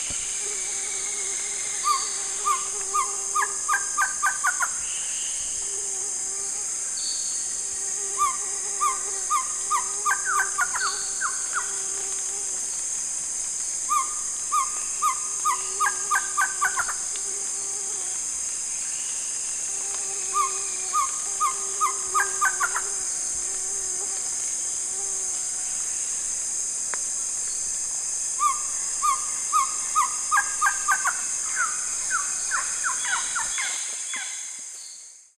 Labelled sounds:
Blackish-grey Antshrike (Thamnophilus nigrocinereus)
- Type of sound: song